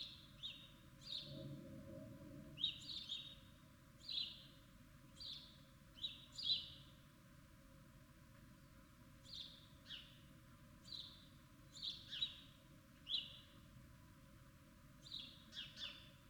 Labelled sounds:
House Sparrow (Passer domesticus)